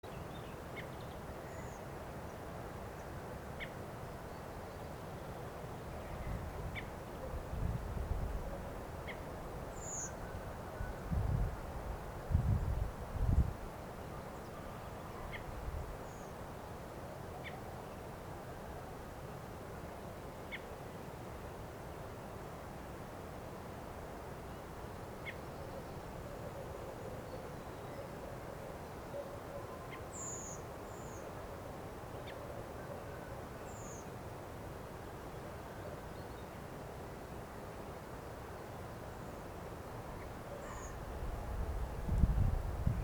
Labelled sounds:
Redwing (Turdus iliacus)
- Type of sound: flight call
- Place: Lerik, Lerik, Ardabil Province, Azerbaijan
- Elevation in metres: 1000
- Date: 2019-04-02 08:00